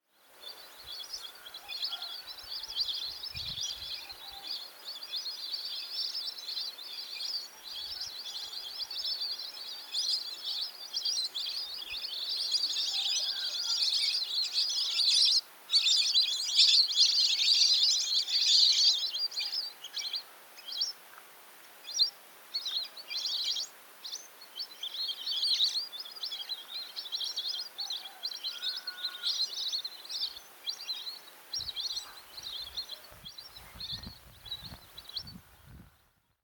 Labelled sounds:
Lesser Whistling Duck (Dendrocygna javanica)
- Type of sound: call
- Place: Nong Thaleuth, Tha Ngon, Vientiane Prefecture, Laos
- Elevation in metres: 170
- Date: 2023-01-24 07:45
- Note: calls by a flock in flight, c. 60-80 ind. in total